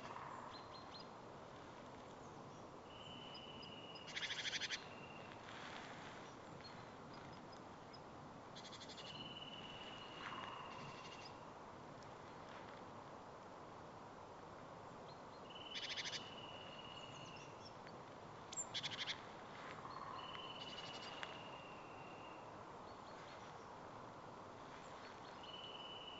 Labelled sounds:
Eurasian Nuthatch (Sitta europaea)
- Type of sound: song